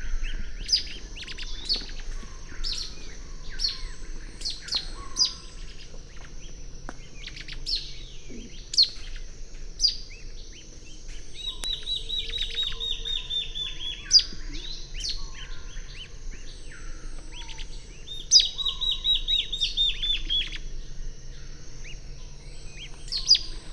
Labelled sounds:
Black-faced Antbird (Myrmoborus myotherinus)